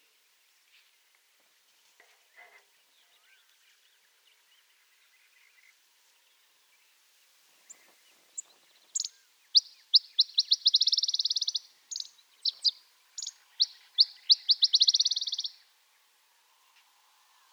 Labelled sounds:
Botteri's Sparrow (Peucaea botterii)
- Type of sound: song